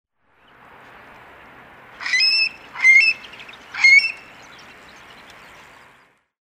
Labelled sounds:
Long-billed Curlew (Numenius americanus)
- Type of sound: call
- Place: J Street Marina, Chula Vista, San Diego Co, California, United States
- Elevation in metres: 0
- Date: 2019-08-20 06:51